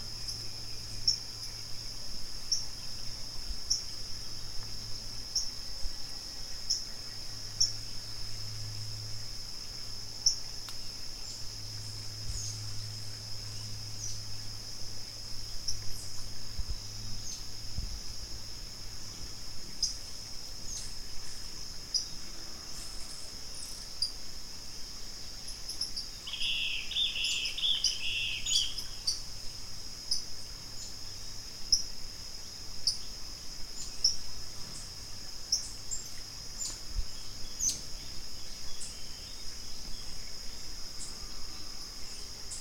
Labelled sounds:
Buff-rumped Warbler (Myiothlypis fulvicauda)